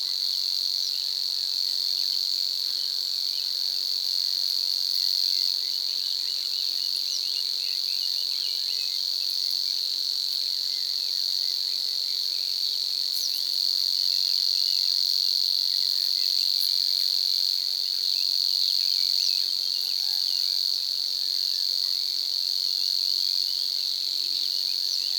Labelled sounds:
Savi's Warbler (Locustella luscinioides)